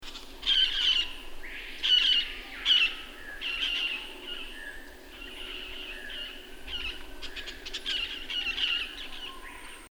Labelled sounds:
Scarlet-shouldered Parrotlet (Touit huetii)
- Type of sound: song
- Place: Vilhena, Rondônia, Brazil
- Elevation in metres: 600
- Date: 2016-07-23 09:30